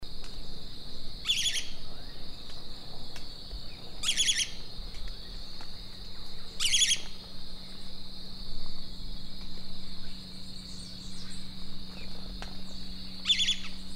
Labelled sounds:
Boat-billed Flycatcher (Megarynchus pitangua)
- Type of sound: song
- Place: Reserva Ecológica de Guapi Açu (REGUA), RJ, Brazil
- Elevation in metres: 30
- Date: 2014-10-13 06:07
- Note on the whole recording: Natural dawn song